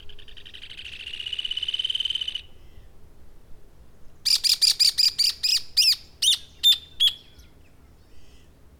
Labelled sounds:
Rufous Hornero (Furnarius rufus)
- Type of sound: call, song
- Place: Victoria, Entre Ríos, Argentina
- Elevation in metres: 10
- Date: 2022-08-31 11:50